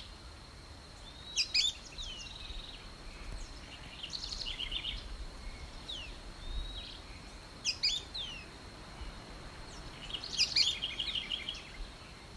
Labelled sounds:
Sooty-fronted Spinetail (Synallaxis frontalis)
- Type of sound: song